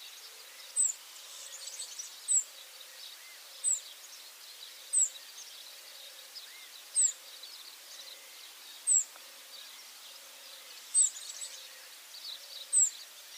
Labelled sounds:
Rock Bunting (Emberiza cia)
- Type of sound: alarm call